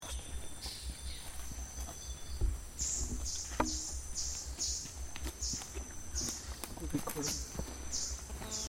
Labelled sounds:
Grey-headed Canary-flycatcher (Culicicapa ceylonensis)
- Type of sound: alarm call
- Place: Teak plantation, Vientiane Prefecture, Laos
- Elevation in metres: 200
- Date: 2018-11-10 18:30
- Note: Same male as XC491046, final cut